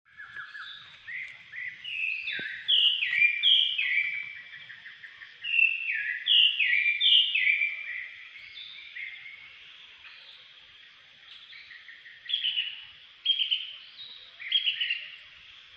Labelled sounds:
Rüppell's Robin-Chat (Cossypha semirufa)
- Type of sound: imitation, song
- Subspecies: intercedens
- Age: adult
- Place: Mandegee farm, oloitoktok, Kenya
- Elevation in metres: 1500
- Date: 2020-11-03 18:24
- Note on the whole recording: a bird mimicking several birds and also other rüppel's robinchats are heard mimicking other species